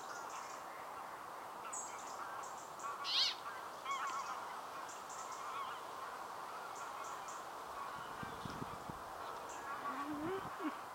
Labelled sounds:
Brambling (Fringilla montifringilla)
- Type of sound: call